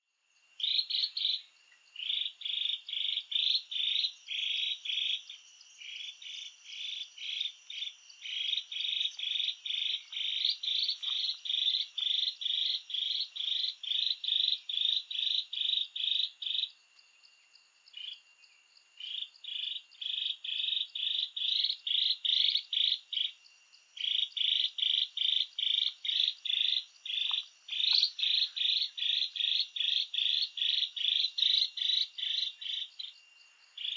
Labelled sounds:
Buff-breasted Babbler (Pellorneum tickelli)
- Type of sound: call
- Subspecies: fulvum
- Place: Na Hin (forest road east of village), Khammouane, Laos
- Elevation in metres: 440
- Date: 2021-07-15 07:15